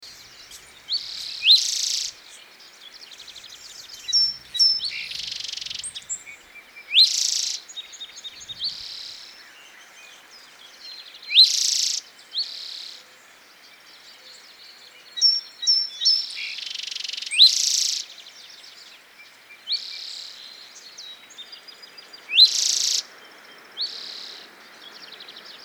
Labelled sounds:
Spotted Towhee (Pipilo maculatus)
- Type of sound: song
- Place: San Joquin Wildlife Sanctuary, Irvine, Orange County, California, United States
- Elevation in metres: 10
- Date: 2015-05-17 10:30